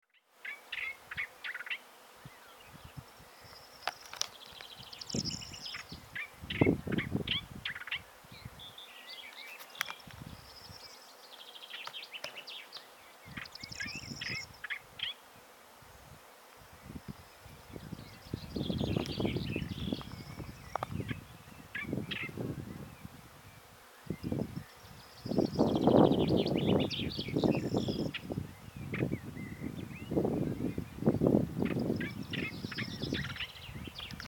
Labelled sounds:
Olive-tree Warbler (Hippolais olivetorum)
- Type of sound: call, song
- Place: Akseki, Antalya Province, Turkey
- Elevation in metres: 1200
- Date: 2016-05-25 13:30